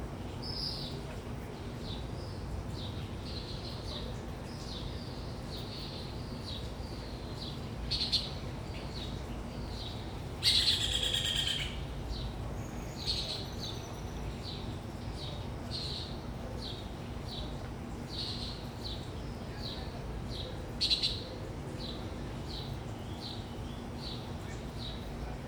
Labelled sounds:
Antillean Nighthawk (Chordeiles gundlachii)
- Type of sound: call